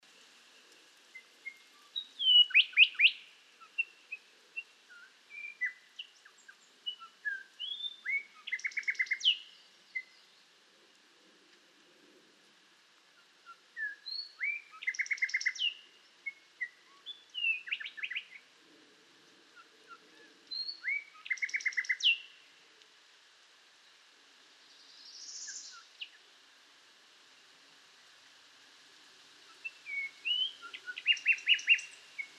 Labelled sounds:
Sinaloa Wren (Thryophilus sinaloa)
- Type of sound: song
- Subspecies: cinereus
- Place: Rancho Santa Barbara, Sonora, Mexico
- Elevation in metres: 900
- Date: 2018-05-12 09:23